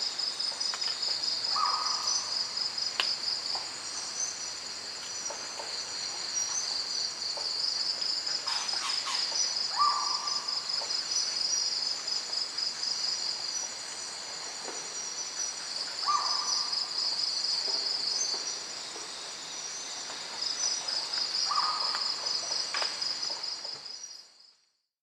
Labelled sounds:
Asian Barred Owlet (Glaucidium cuculoides)
- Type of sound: call